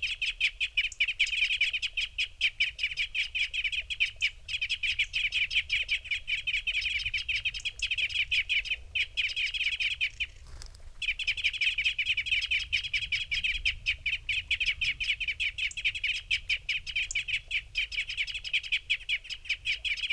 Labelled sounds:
Red Crossbill (Loxia curvirostra)
- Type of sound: call